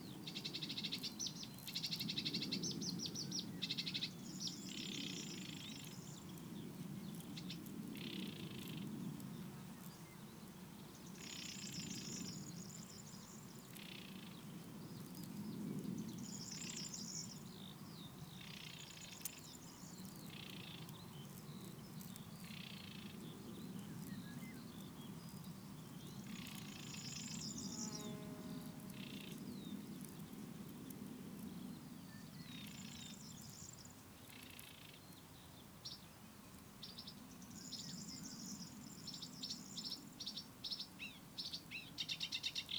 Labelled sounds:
Sedge Warbler (Acrocephalus schoenobaenus)